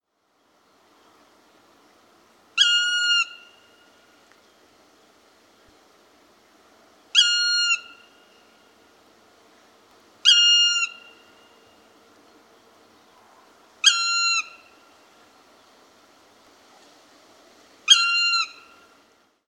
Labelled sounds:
Black Woodpecker (Dryocopus martius)
- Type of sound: call
- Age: adult
- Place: Baggböle, Umeå, Västerbottens län, Sweden
- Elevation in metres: 10
- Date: 2020-03-23 09:00